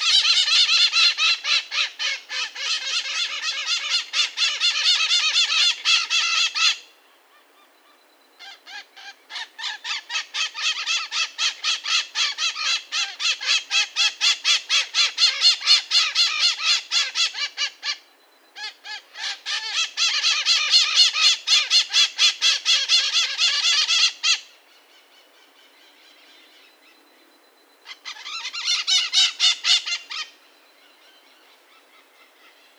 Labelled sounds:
White-eyed Parakeet (Psittacara leucophthalmus)
- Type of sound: song